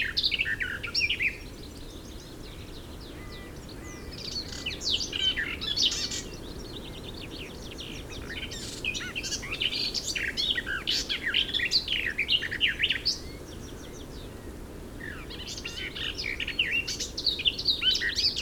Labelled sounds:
Garden Warbler (Sylvia borin)
- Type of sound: song